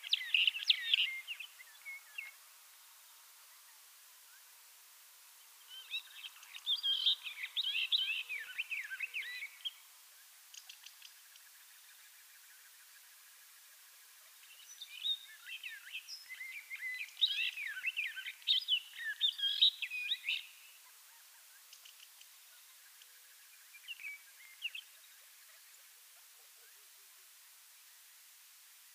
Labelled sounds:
Grey Thrasher (Toxostoma cinereum)
- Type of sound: song